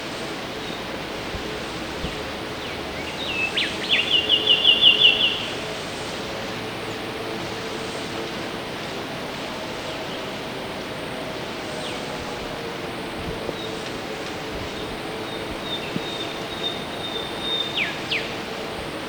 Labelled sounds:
Drab Whistler (Pachycephala griseonota)
- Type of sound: song
- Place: Kali Batu Putih, Halmahera, Indonesia
- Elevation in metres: 90
- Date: 1997-08-01